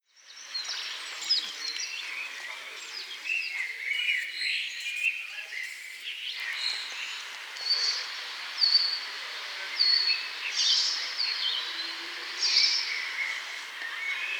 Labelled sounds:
Wallcreeper (Tichodroma muraria)
- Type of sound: call
- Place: La Roche-Guyon, Val-d'Oise, Île-de-France, France
- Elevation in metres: 80
- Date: 2019-03-02 14:00